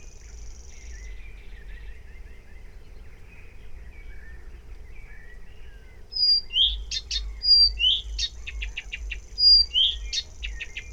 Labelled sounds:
Blyth's Reed Warbler (Acrocephalus dumetorum)
- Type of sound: song